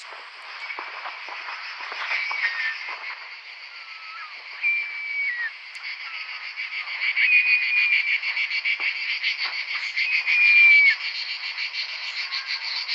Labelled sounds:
Short-toed Snake Eagle (Circaetus gallicus)
- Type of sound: call, flight call
- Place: Valleraugue, Gard, Occitanie, France
- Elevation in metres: 1100
- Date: 2017-07-15 17:00